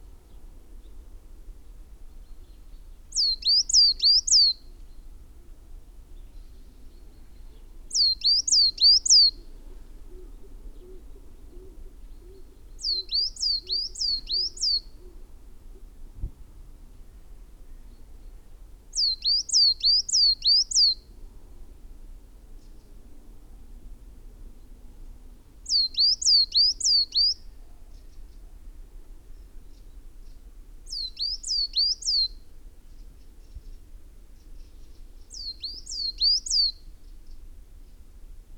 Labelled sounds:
Coal Tit (Periparus ater)
- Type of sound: song